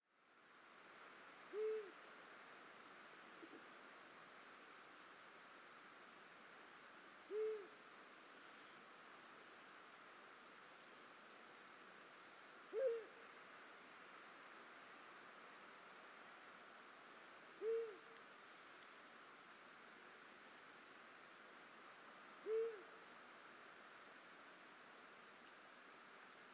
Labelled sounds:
Long-eared Owl (Asio otus)
- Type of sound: song
- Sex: female
- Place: Montsià (near Amposta), Tarragona, Catalunya, Spain
- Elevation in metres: 0
- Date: 2020-10-24 23:30